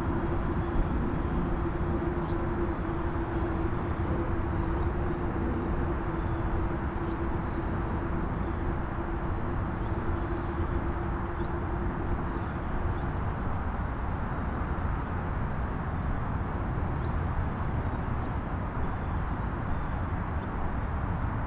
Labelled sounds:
Anaxipha exigua
- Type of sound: calling song